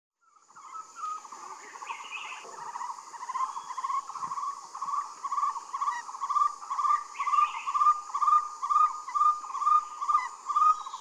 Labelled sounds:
White-cheeked Partridge (Arborophila atrogularis)
- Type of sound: song
- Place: Manas National Park, Assam, India
- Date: 2018-04-08 18:00